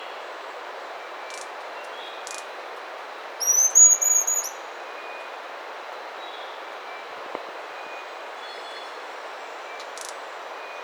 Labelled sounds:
Bronze-olive Pygmy Tyrant (Pseudotriccus pelzelni)
- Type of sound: call
- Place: Santuario de Flora y Fauna Otún-Quimbaya, Pereira, Risaralda, Colombia
- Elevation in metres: 1700
- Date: 2018-11-13 09:00